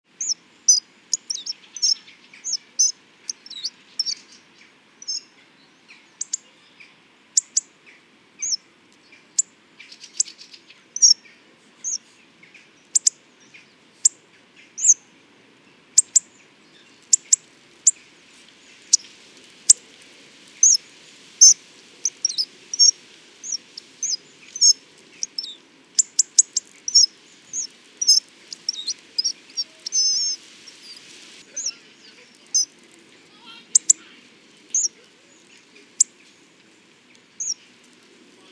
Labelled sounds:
Hawfinch (Coccothraustes coccothraustes)
- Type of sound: song
- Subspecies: coccothraustes
- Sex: male
- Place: Warszawa, Warszawa, mazowieckie, Poland
- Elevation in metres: 110
- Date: 2015-01-17 12:00
- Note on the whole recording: Lonely male